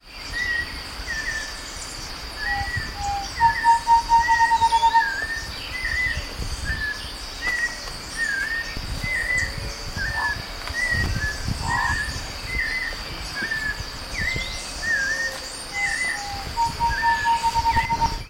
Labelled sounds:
Rufous-and-white Wren (Thryophilus rufalbus)
- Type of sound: song
- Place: Altamira, Barinas, Venezuela
- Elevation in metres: 120
- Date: 2010-01-22 00:00